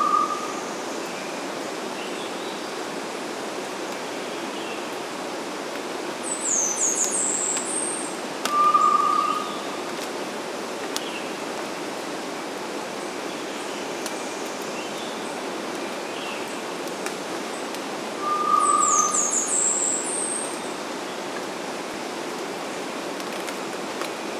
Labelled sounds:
Grey Tinamou (Tinamus tao)
- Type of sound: song